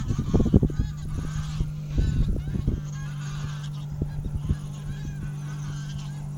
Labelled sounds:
Greylag Goose (Anser anser)
- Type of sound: flight call
- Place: Arrondissement Mechelen (near Bornem), Antwerp, Flanders, Belgium
- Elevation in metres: 0
- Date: 2022-08-03 20:34
- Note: Recorded with recforge II pro on smartphone. These calls were made when the colony took flight